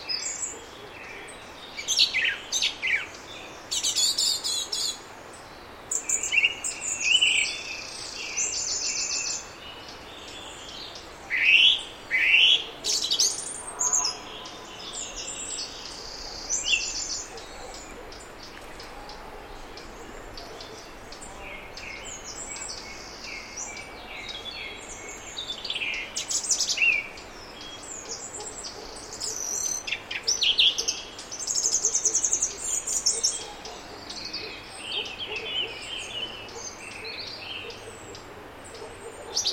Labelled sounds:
Song Thrush (Turdus philomelos)
- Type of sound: song